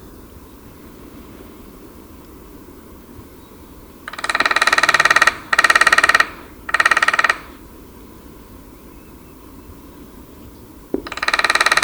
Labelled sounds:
Lesser Spotted Woodpecker (Dryobates minor)